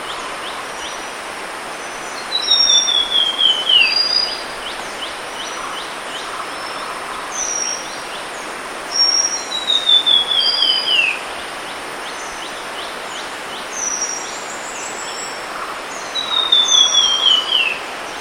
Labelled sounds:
Javan Fulvetta (Alcippe pyrrhoptera)
- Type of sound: song
- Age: adult
- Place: Gunung Halimun National Park, Java, Indonesia
- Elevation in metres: 1000
- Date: 2016-04-08 08:00